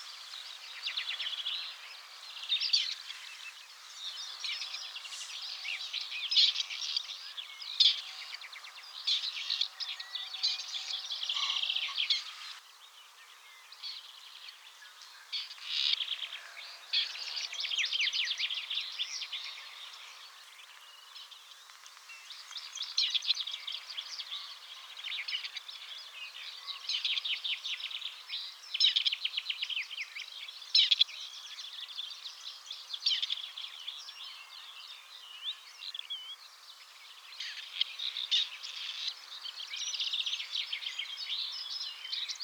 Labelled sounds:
Grey Partridge (Perdix perdix)
- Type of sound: song